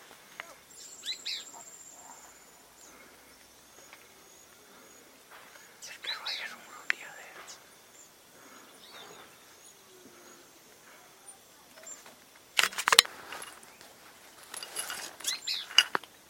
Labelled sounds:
Pale-breasted Spinetail (Synallaxis albescens)
- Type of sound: song
- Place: Amalfi, Antioquia, Colombia
- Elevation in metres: 1500
- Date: 2016-03-12 08:00
- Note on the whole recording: Several individuals were heard into the bushes and forest edge. Recording distance was aprox 5 meters